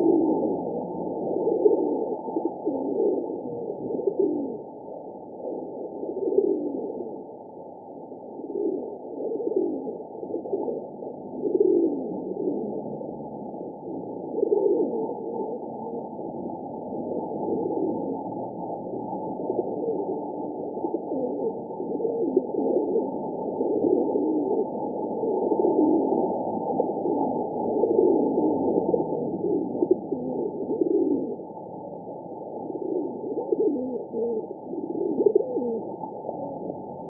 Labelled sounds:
Rock Dove (Columba livia)
- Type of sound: call